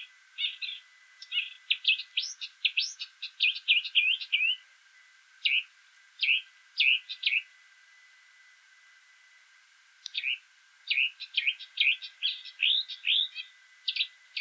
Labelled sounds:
Marsh Warbler (Acrocephalus palustris)
- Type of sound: song